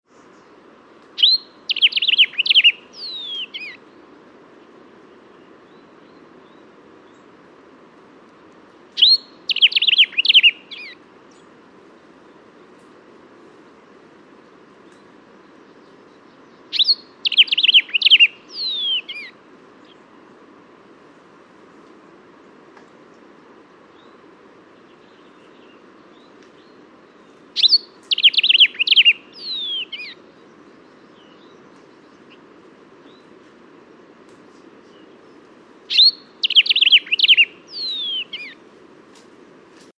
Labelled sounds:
Sombre Greenbul (Andropadus importunus)
- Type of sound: song
- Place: Betty´s Bay, South Africa
- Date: 2006-12-29